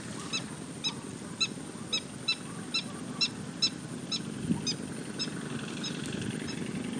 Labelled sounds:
Black-winged Stilt (Himantopus himantopus)
- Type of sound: call
- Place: Prek Chak coastal fields, Cambodia
- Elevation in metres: 0
- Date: 2012-12-25 13:00